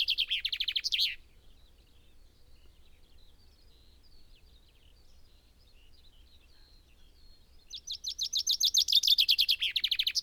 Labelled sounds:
Common Chaffinch (Fringilla coelebs)
- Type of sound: song